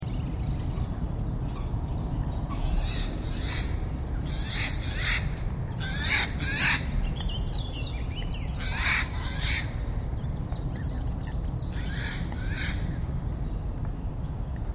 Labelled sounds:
Eurasian Jay (Garrulus glandarius)
- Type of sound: call, song
- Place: Joyeux, Ain, Auvergne-Rhône-Alpes, France
- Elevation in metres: 280
- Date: 2019-04-14 09:30